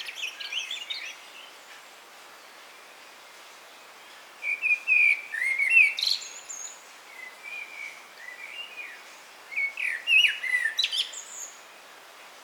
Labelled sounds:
Common Blackbird (Turdus merula)
- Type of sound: song